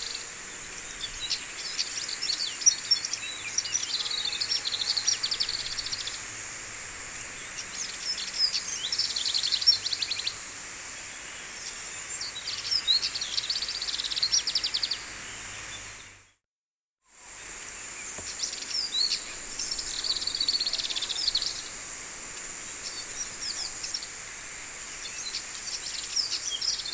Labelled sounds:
Marmora's Warbler (Curruca sarda)
- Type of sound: song